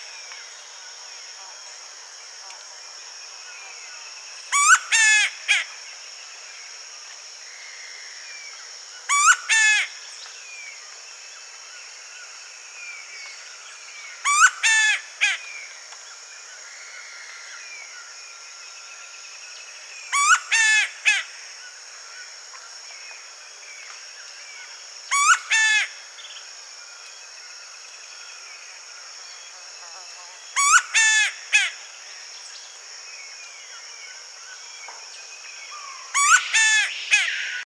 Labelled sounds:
Scaly-breasted Woodpecker (Celeus grammicus)
- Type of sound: song